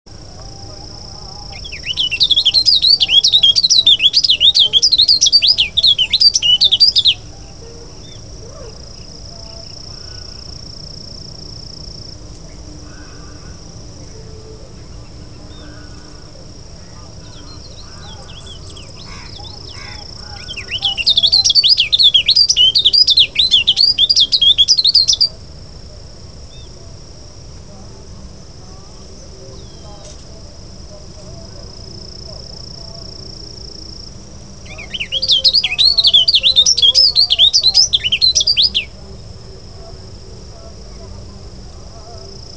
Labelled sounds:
Rufous-vented Grass Babbler (Laticilla burnesii)
- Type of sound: song
- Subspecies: burnesii
- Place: Harike, Punjab, India
- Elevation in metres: 217
- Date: 2012-12-20 17:01